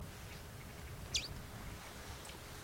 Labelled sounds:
Pallas's Leaf Warbler (Phylloscopus proregulus)
- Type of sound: call
- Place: Bulgan, Ömnögovi, Mongolia
- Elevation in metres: 1400
- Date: 2017-05-21 18:00